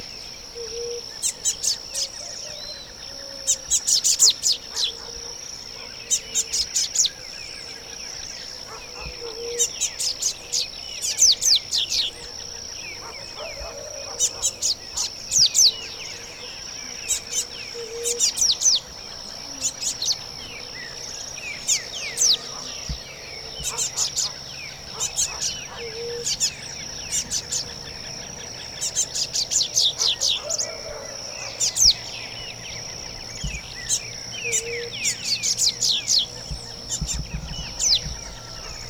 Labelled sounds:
Drab Seedeater (Sporophila simplex)
- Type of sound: song
- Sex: male
- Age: adult
- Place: Bellavista (near San Agustin), Jaén, Cajamarca, Peru
- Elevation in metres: 750
- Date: 2022-11-19 06:30